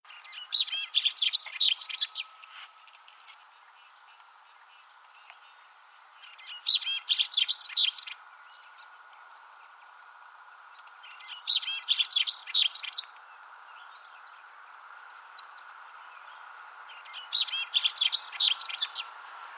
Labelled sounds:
Lark-like Bunting (Emberiza impetuani)
- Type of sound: song
- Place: Cradock (near Mount Zebra National Park), Stormberg District, Eastern Cape, South Africa
- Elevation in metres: 1300
- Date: 2016-04-16 07:00
- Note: Bird seen and heard calling from a phone pole in the early morning